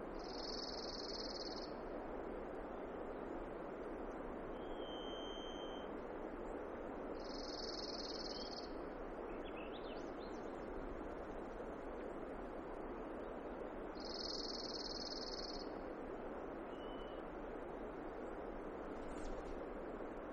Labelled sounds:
Orange-crowned Warbler (Leiothlypis celata)
- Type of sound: song